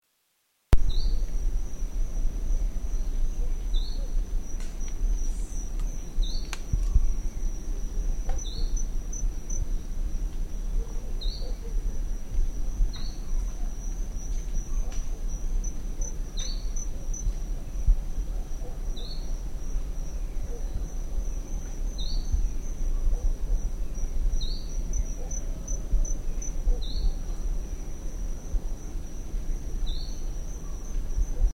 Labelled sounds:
Striolated Manakin (Machaeropterus striolatus)
- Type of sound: lekking
- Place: Quebrada Mishquiyacu, Moyobamba, San Martin, Peru
- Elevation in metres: 1000
- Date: 2008-09-06 10:30
- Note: the undescribed taxon from San Martin